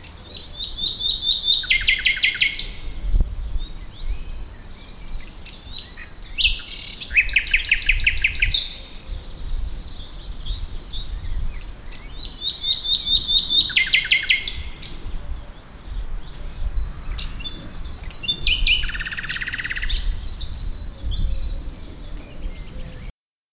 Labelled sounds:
Common Nightingale (Luscinia megarhynchos)
- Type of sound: song